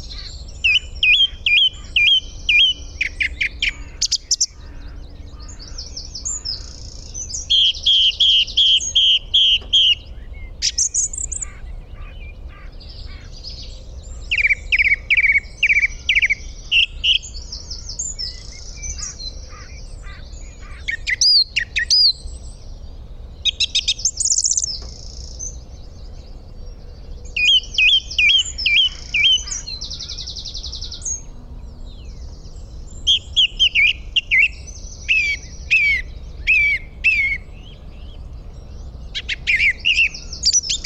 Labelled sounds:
Song Thrush (Turdus philomelos)
- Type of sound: song